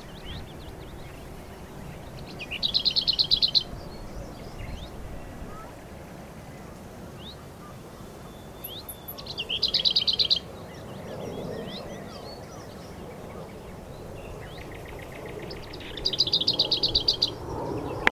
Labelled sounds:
Lesser Whitethroat (Curruca curruca)
- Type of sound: song